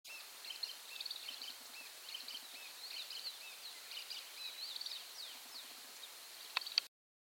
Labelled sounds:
Lesser Wagtail-Tyrant (Stigmatura napensis)
- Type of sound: song
- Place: Maracás, Bahia, Brazil
- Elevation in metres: 1000
- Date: 2013-12-05 15:00